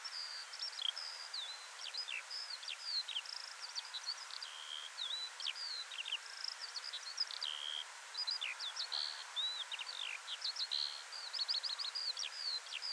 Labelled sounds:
Eurasian Skylark (Alauda arvensis)
- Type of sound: song